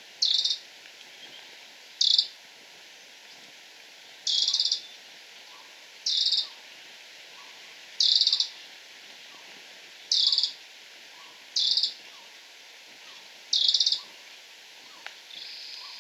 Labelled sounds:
Little Pied Flycatcher (Ficedula westermanni)